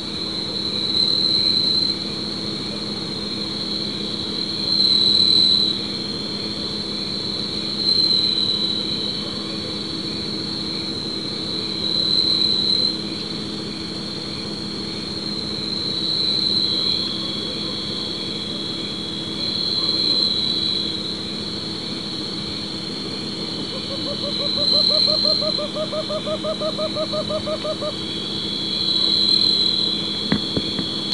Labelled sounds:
Cinnamon Screech Owl (Megascops petersoni)
- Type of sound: song